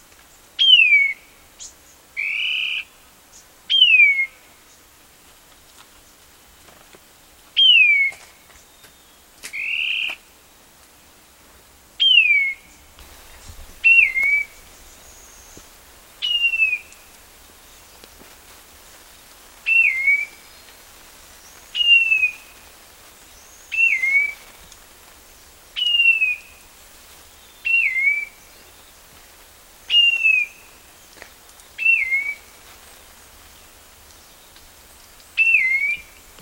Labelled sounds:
Streaked Wren-Babbler (Gypsophila brevicaudata)